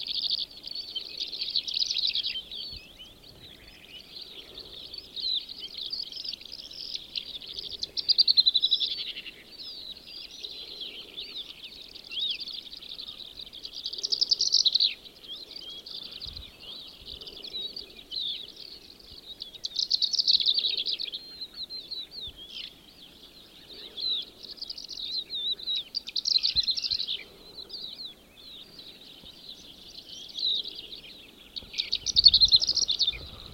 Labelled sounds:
Greater Short-toed Lark (Calandrella brachydactyla)
- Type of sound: song